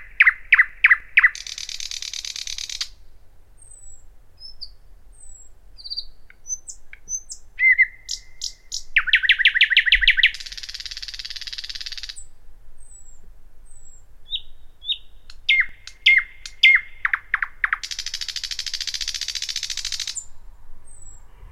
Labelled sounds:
Thrush Nightingale (Luscinia luscinia)
- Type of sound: song